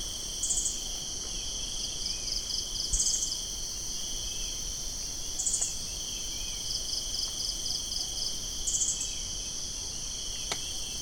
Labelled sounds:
Asian Brown Flycatcher (Muscicapa dauurica)
- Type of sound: call